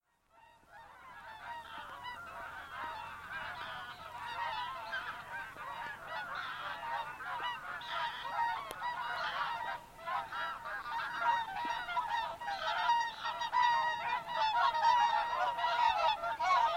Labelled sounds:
Whooper Swan (Cygnus cygnus)
- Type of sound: flight call
- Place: Greifswald, Mecklenburg-Vorpommern, Germany
- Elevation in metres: 20
- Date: 2021-01-01 13:28